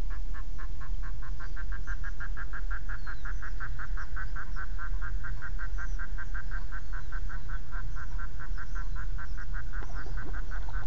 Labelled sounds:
Red-throated Loon (Gavia stellata)